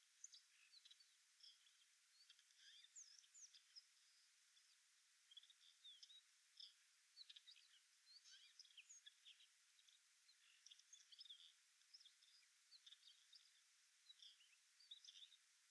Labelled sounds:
Northern Wheatear (Oenanthe oenanthe)